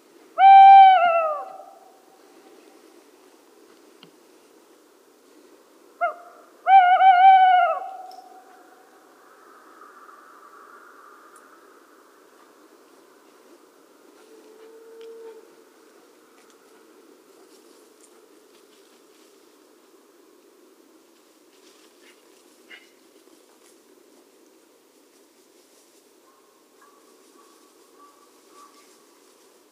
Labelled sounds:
Tawny Owl (Strix aluco)
- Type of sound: call